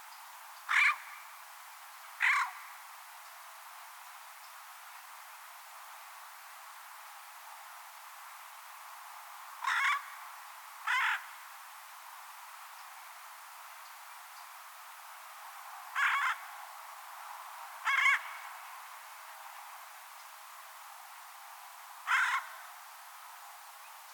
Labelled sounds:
Carrion Crow (Corvus corone)
- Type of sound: call